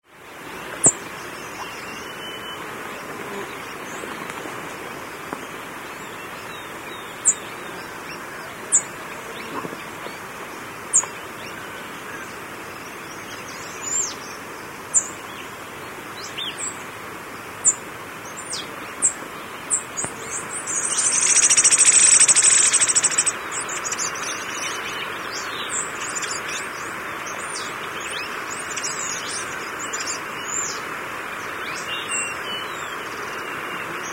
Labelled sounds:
Pale-headed Brushfinch (Atlapetes pallidiceps)
- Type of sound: duet
- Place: Azuay: upper Yunguilla Valley, Ecuador
- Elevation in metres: 1650
- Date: 2002-03-01 08:52